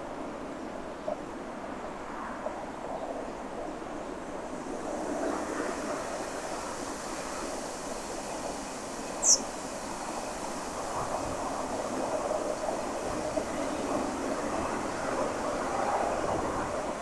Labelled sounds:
Common Blackbird (Turdus merula)